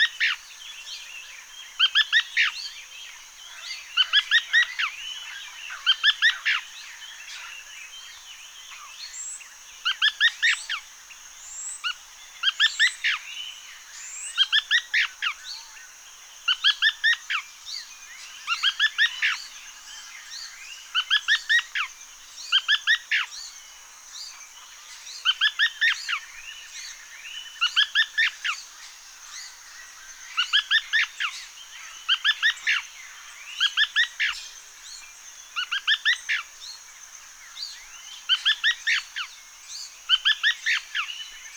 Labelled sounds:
Rufous-breasted Spinetail (Synallaxis erythrothorax)